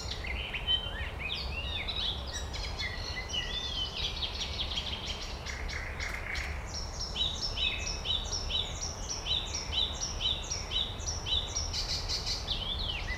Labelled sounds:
Icterine Warbler (Hippolais icterina)